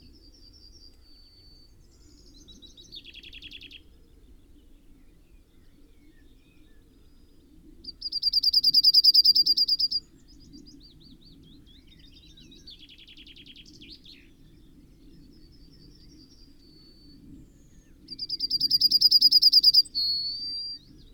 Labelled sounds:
Yellowhammer (Emberiza citrinella)